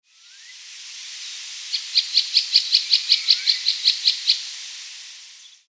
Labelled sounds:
Dot-fronted Woodpecker (Veniliornis frontalis)
- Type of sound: call
- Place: Acambuco, Tartagal, Salta, Argentina
- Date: 2005-04-10